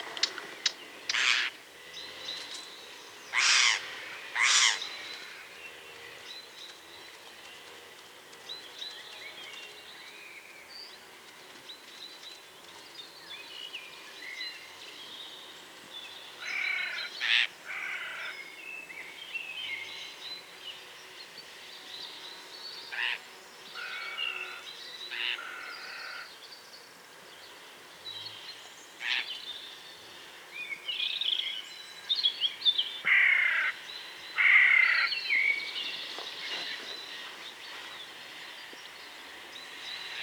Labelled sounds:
Eurasian Hoopoe (Upupa epops)
- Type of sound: alarm call, flight call, hoarse call
- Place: Rogliano, Haute-Corse, Corse, France
- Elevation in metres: 0
- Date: 2019-04-13 07:00